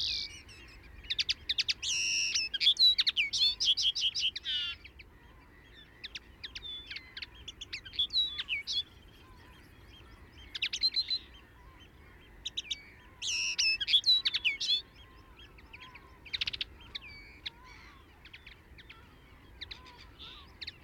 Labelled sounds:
Common Linnet (Linaria cannabina)